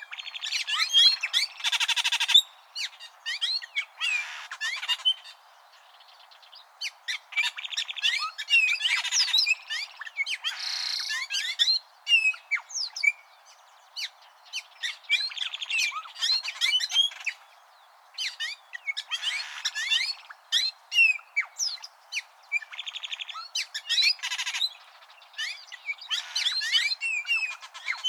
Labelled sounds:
Austral Blackbird (Curaeus curaeus)
- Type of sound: song